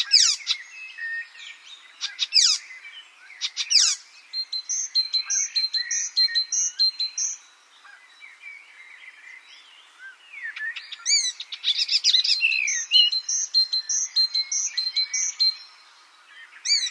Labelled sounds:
Icterine Warbler (Hippolais icterina)
- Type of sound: song